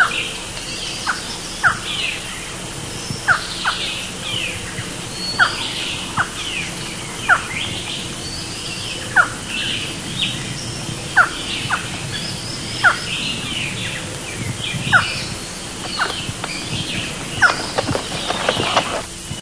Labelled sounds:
White-shouldered Antshrike (Thamnophilus aethiops)
- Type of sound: call